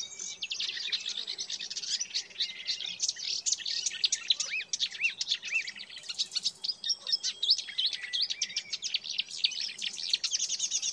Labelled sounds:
Marsh Warbler (Acrocephalus palustris)